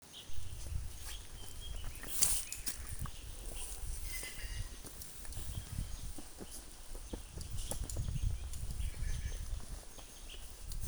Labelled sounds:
Silver Pheasant (Lophura nycthemera)
- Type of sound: call
- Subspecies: fokiensis
- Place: Fuzhou, Fujian, China
- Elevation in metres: 160
- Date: 2023-01-19 13:33